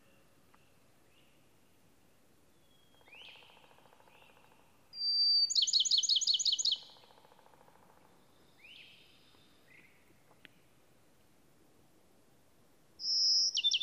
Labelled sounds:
Bachman's Sparrow (Peucaea aestivalis)
- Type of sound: song